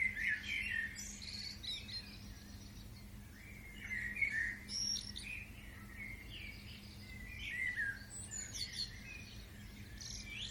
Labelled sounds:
Common Blackbird (Turdus merula)
- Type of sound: song